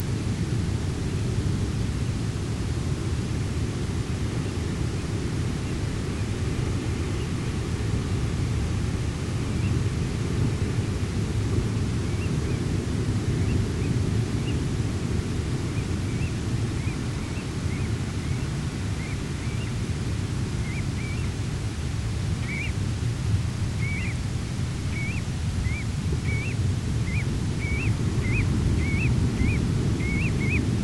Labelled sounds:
Common Ringed Plover (Charadrius hiaticula)
- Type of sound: nocturnal flight call
- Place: Tory Island, County Donegal, County Donegal, Ireland
- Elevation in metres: 10
- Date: 2021-08-05 03:00